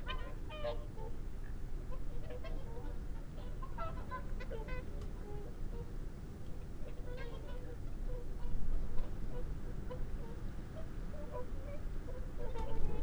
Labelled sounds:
Whooper Swan (Cygnus cygnus)